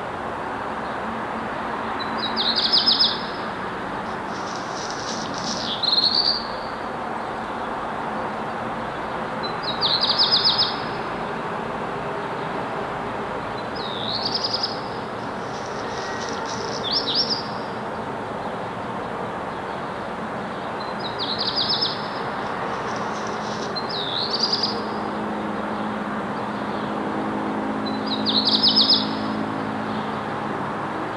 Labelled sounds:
Black Redstart (Phoenicurus ochruros)
- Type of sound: song